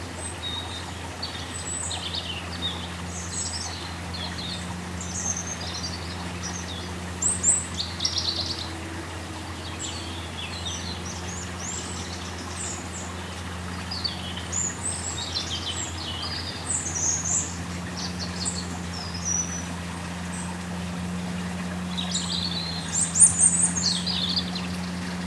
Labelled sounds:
European Robin (Erithacus rubecula)
- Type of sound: call, song
- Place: Vila Nova de Cacela (near Tavira), Vila Real de Santo António, Faro, Portugal
- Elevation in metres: 0
- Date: 2018-11-02 16:28